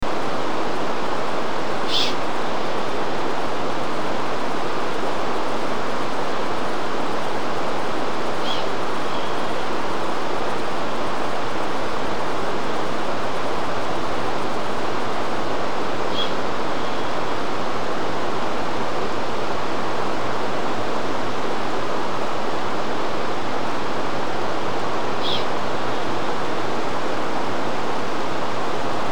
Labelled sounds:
Eurasian Eagle-Owl (Bubo bubo)
- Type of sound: begging call
- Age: juvenile
- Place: Cavigliano, Locarno, Ticino, Switzerland
- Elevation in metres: 400
- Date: 2019-08-18 02:30